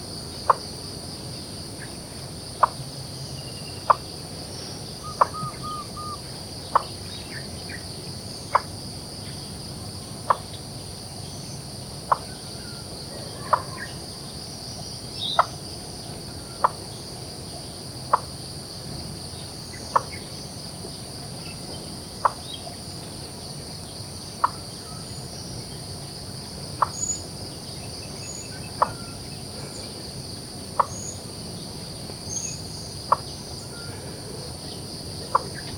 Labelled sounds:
Black-bellied Malkoha (Phaenicophaeus diardi)
- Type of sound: call
- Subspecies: diardi
- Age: adult
- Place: Kinta (near Tanjung Rambutan), Negeri Perak, Malaysia
- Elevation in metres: 150
- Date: 2020-11-23 08:30
- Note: Black-bellied Malkohas are very approachable in the field and I watched this one forage in thick foliage. While hunting for prey it uttered a low frequency (2-3 kHz) call, every 1-3 seconds; I counted 36 per hour. The calls are a single note that is rendered ‘gwaup’ (Wells 1999). There was a soft response call in the distance and after a short while the partner turned up later to forage together. I suspect these are the common calls, used as contact calls while foraging